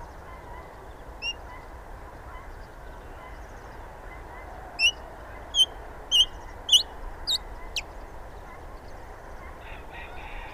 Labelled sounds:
Black-winged Kite (Elanus caeruleus)